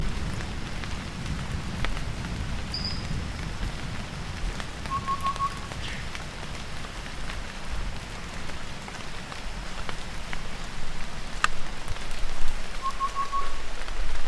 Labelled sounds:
Willard's Sooty Boubou (Laniarius willardi)
- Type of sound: song
- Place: Bwindi-Impenetrable National Park, Buhoma, Uganda
- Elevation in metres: 1600
- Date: 2012-05-03
- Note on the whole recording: First published recordings of this recently described species. Response to playback of its own song (the same song as on this track). Two birds present, second bird calls briefly at 0:30. Recorded during thunderstorm, so rain and thunder can be heard